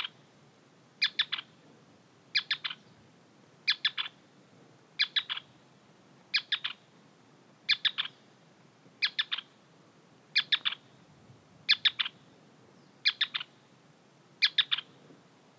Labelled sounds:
Zimmer's Tapaculo (Scytalopus zimmeri)
- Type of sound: song